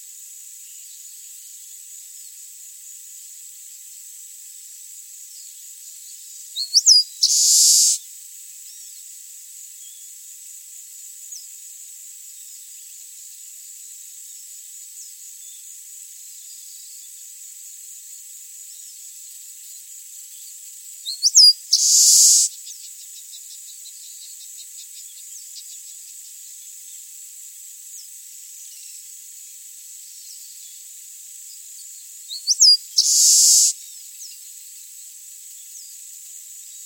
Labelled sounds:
Red-breasted Blackbird (Leistes militaris)
- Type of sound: song